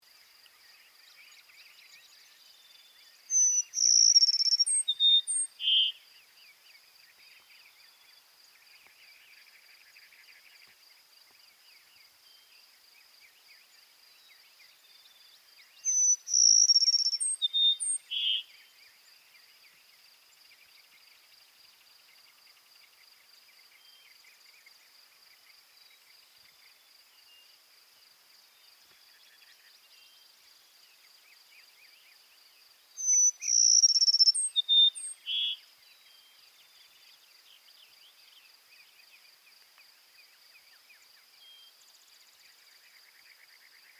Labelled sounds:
Cassin's Sparrow (Peucaea cassinii)
- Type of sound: song
- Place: Buenos Aires National Wildlife Refuge, Pima County, Arizona, United States
- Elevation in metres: 1100
- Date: 2019-07-23 06:00